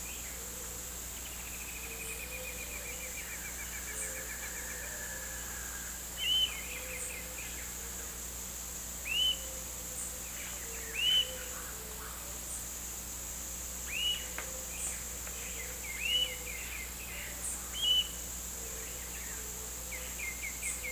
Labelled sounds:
Rufous-tailed Jacamar (Galbula ruficauda)
- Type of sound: call